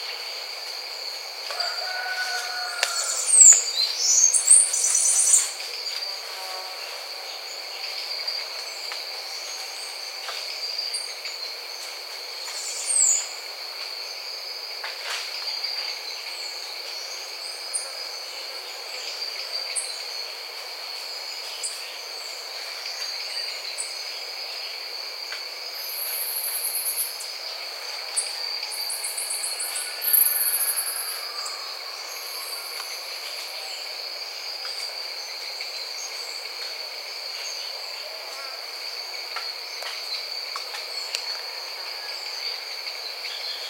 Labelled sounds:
Bananaquit (Coereba flaveola)
- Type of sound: song
- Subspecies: bananivora
- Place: Los Limones, Dominican Republic
- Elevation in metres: 280
- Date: 2014-09-30 06:30